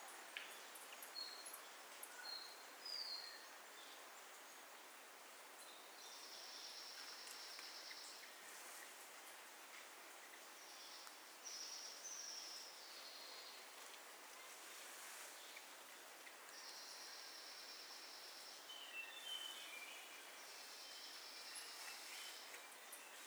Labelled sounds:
Yellowhead (Mohoua ochrocephala)